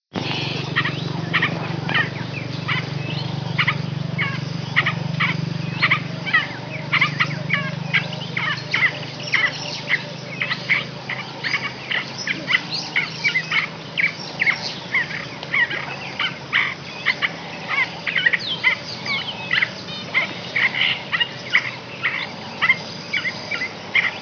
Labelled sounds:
Basra Reed Warbler (Acrocephalus griseldis)
- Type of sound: song
- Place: Cheringoma, Sofala, Mozambique
- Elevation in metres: 30
- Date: 2014-03-23 06:10